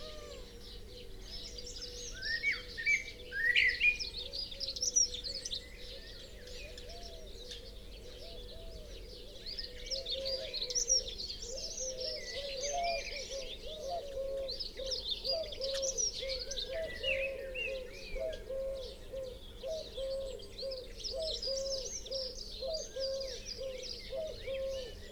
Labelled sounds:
Common Blackbird (Turdus merula)
- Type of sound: song